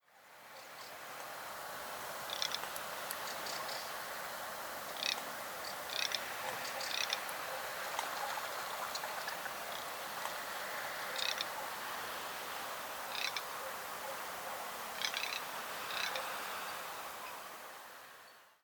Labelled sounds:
Garganey (Spatula querquedula)
- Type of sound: call
- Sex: male
- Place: Sentina Natural Regional Reserve, San Benedetto del Tronto, AP, Italy
- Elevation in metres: 0
- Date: 2017-04-08 18:00
- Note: SNR 22dB (ISO/ITU) Two males calling among reeds